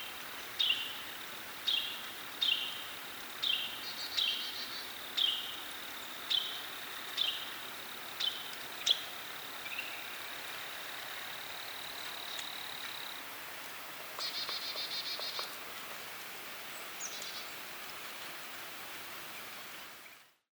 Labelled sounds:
Carolina Wren (Thryothorus ludovicianus)
- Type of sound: call